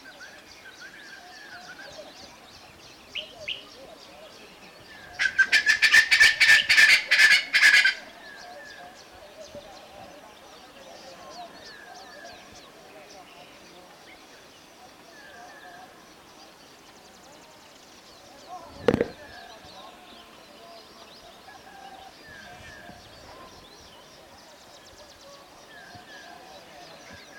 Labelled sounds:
Swierstra's Spurfowl (Pternistis swierstrai)
- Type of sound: song
- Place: Ussoke (near Kanjonde), Londuimbali, Huambo Province, Angola
- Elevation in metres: 2200
- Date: 2018-05-15 10:00